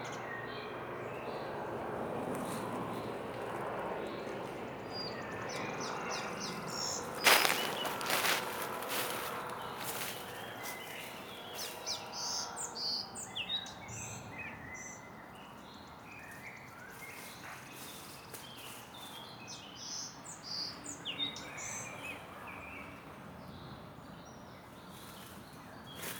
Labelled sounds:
Collared Flycatcher (Ficedula albicollis)
- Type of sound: song